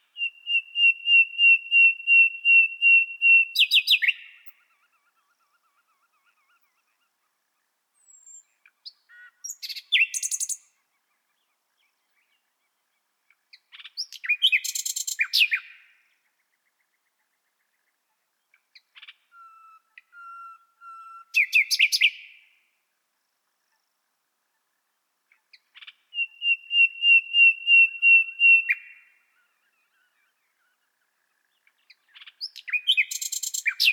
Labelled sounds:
Common Nightingale (Luscinia megarhynchos)
- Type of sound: song